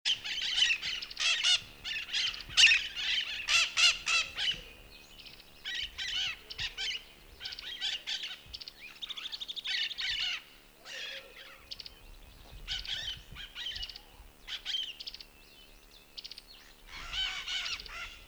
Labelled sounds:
Scarlet-fronted Parakeet (Psittacara wagleri)
- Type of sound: song
- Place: above RNA El Dorado, Sierra de Santa Marta, Magdalena, Colombia
- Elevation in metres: 2600
- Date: 2017-01-25 06:30